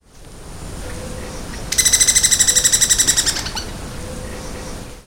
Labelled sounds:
Sepia-capped Flycatcher (Leptopogon amaurocephalus)
- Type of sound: song
- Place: Hato Pinero, Cojedes, Venezuela
- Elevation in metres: 200
- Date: 2012-12-30 08:30
- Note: This is probably an undescribed subspecies. For many years we have reported to occur in the ranch but only recently discovered that its song is relatively different from other populations found in Venezuela